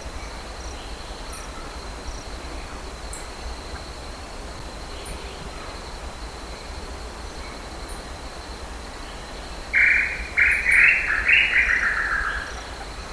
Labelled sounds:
Tataupa Tinamou (Crypturellus tataupa)
- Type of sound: song